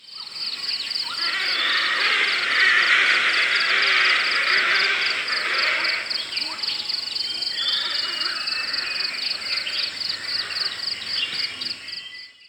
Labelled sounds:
Black Hornbill (Anthracoceros malayanus)
- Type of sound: call
- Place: Taman Negara, Sungai Relau, Merapoh, Pahang, Malaysia
- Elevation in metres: 180
- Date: 2014-03-04 09:00